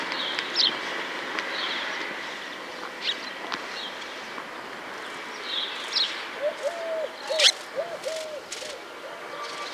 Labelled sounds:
Italian Sparrow (Passer italiae)
- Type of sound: flight call
- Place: Pianottoli-Caldarello, Corse-du-Sud, Corse, France
- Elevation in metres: 80
- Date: 2019-04-09 14:30